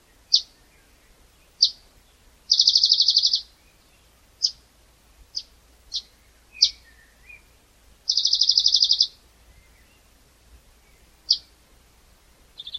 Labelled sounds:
Eastern Bonelli's Warbler (Phylloscopus orientalis)